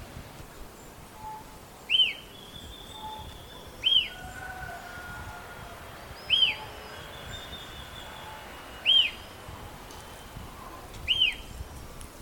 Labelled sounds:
Chilean Elaenia (Elaenia chilensis)
- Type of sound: song